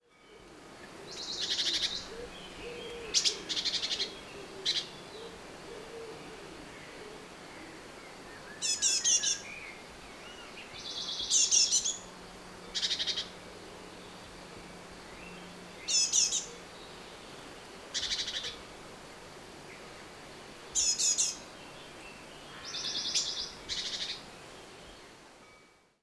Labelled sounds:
Great Tit (Parus major)
- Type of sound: alarm call, begging call, call
- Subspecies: major
- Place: Rochefort-Samson, Drôme, Rhône-Alpes, France
- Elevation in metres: 460
- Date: 2015-06-21 09:30